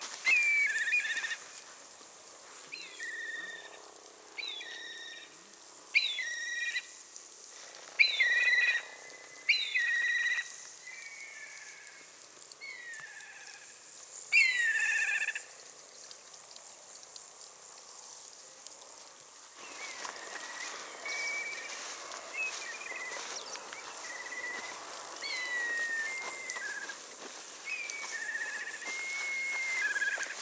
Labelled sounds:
Black Kite (Milvus migrans)
- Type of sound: flight call
- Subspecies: lineatus
- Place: Tsagaan Burgaasanii Hüryee, Zereg, Khovd, Mongolia
- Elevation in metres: 1100
- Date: 2022-09-02 17:30